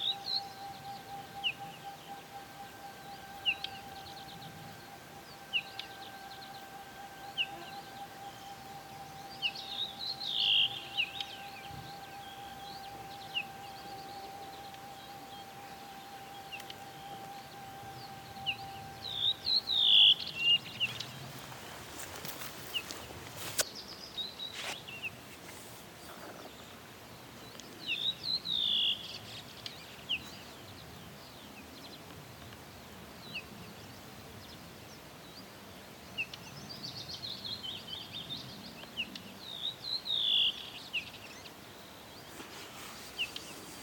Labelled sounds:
Redwing (Turdus iliacus)
- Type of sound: song